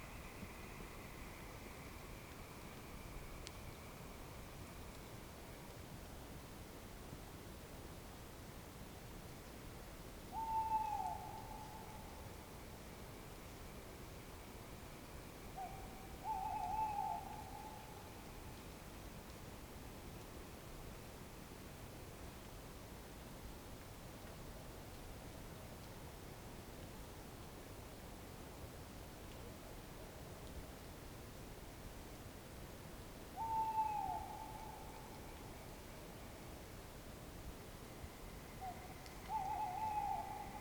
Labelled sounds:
Tawny Owl (Strix aluco)
- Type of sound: song